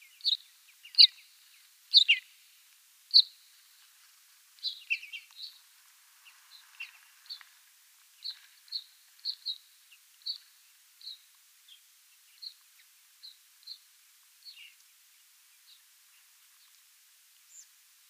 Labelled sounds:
Western Bluebird (Sialia mexicana)
- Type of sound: call